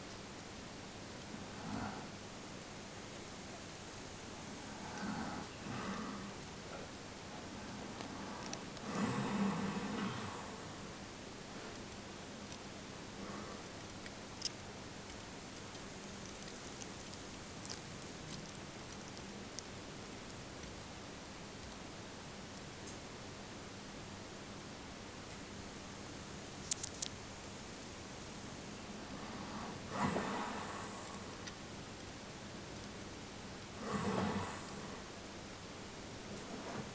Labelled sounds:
Brunner's Bright Bush-cricket (Poecilimon brunneri)
- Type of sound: calling song